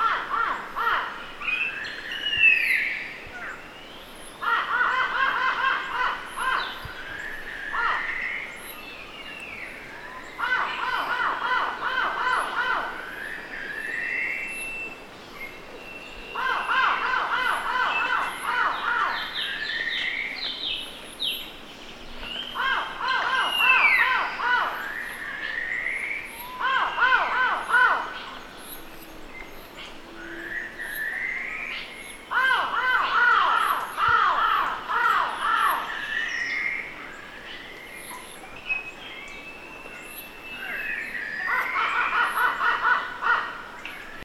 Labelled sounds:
White-billed Crow (Corvus woodfordi)
- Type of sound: flight call